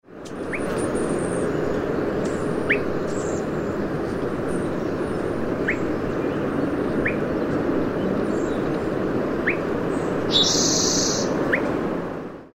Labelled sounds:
Swainson's Thrush (Catharus ustulatus)
- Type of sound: call
- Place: Oceanside, Tillamook, Tillamook County, Oregon, United States
- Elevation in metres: 160
- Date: 2013-06-04 10:14
- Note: Call of a bird from low strata in coastal forest. Warm and calm day. Low frequencies filtered to reduce the roar of the nearby sea. Recording equipment: Telinga pro 7 Dat mic, Sound devices 702